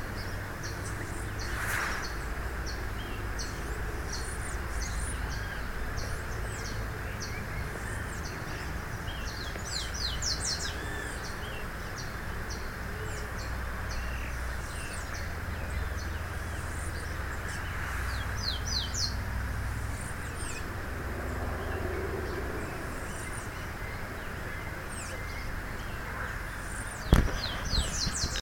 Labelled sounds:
Yellow-bellied Seedeater (Sporophila nigricollis)
- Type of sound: song